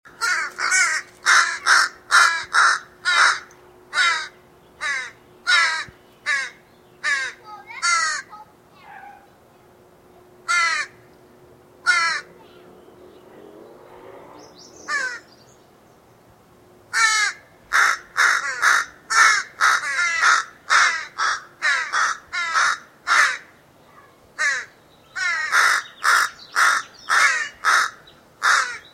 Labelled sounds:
American Crow (Corvus brachyrhynchos)
- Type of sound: call
- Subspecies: brachyrhynchos
- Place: Logan, Cache County, Utah, United States
- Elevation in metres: 1400
- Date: 2010-06-18 13:27
- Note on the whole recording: Adult and juvenile. Same individuals as in XC72977